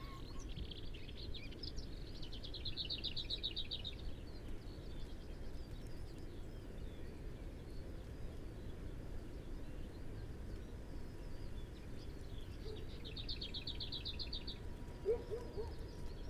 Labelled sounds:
Lesser Whitethroat (Curruca curruca)
- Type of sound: song
- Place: Ryedale District (near West Lutton), North Yorkshire, England, United Kingdom
- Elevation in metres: 100
- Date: 2017-05-01 07:22